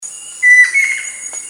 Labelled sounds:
Hook-billed Kingfisher (Melidora macrorrhina)
- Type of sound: call
- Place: Near Ekame Lodge, Elevala River, not far from Kiunga, Western Province, Papua New Guinea
- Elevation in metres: 50
- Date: 2008-09-11 17:00
- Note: Gave this fast-paced version of the call in response to playback, when before it had been giving a much slower-paced version